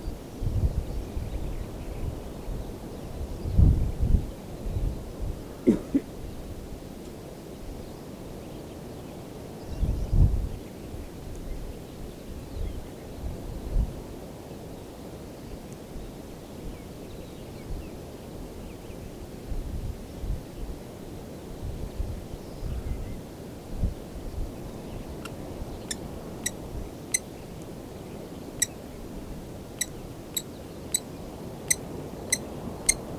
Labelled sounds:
Common Kestrel (Falco tinnunculus)